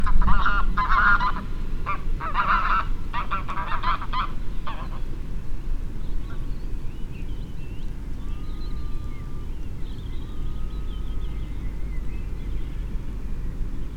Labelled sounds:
Greylag Goose (Anser anser)
- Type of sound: call
- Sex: female, male
- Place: Dervaig, Argyll and Bute, United Kingdom
- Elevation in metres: 0
- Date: 2009-04-27 21:11
- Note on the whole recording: Greylag goose calls ... not filtered ... parabolic ... from 20 sec on flies ... just hear the sound of wind thru feathers